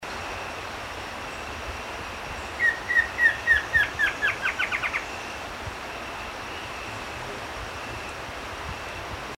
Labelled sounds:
Plain Antvireo (Dysithamnus mentalis)
- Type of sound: song
- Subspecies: napensis
- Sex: male
- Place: Zamora-Chinchipe: 'Cabañas Yankuam' 2 km S Las Orchideas, Nangaritza Valley, Ecuador
- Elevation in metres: 1160
- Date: 2007-04-01 08:35